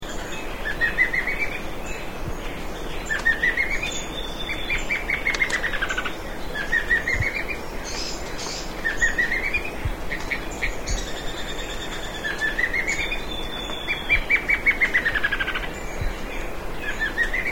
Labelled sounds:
Plain Antvireo (Dysithamnus mentalis)
- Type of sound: Rising calls and song
- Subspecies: tavarae
- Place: Old rd Cochabamba - V. Tunari, Camp 5; Carrasco NP, Cochabamba, Bolivia
- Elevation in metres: 700
- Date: 1996-09-07 6:30
- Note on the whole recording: score for calls